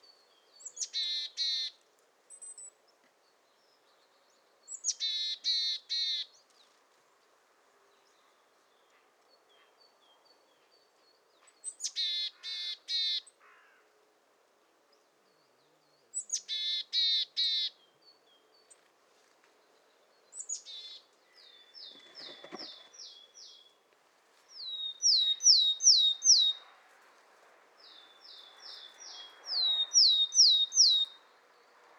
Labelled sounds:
Willow Tit (Poecile montanus)
- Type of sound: call, song
- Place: Grande-Rivière Château, Jura, Bourgogne-Franche-Comté, France
- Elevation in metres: 900
- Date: 2021-04-02 07:30